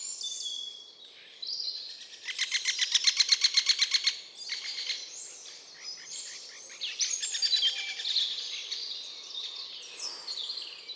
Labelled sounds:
Great Spotted Woodpecker (Dendrocopos major)
- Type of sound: alarm call, call, interaction calls
- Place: Ville-d'Avray, Hauts-de-Seine, Île-de-France, France
- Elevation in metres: 150
- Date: 2020-03-18 07:00